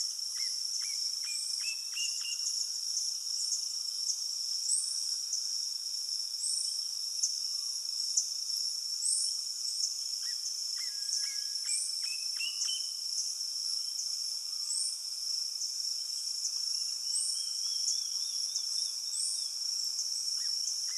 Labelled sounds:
Paradise Tanager (Tangara chilensis)
- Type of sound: dawn song